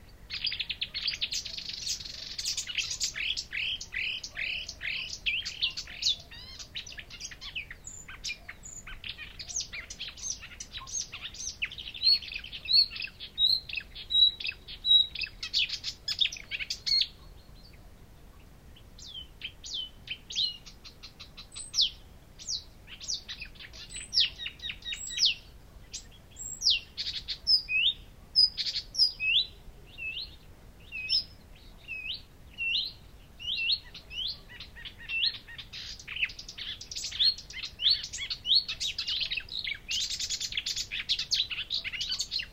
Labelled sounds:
Marsh Warbler (Acrocephalus palustris)
- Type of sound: song